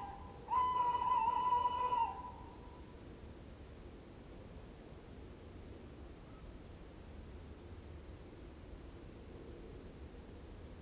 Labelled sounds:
Tawny Owl (Strix aluco)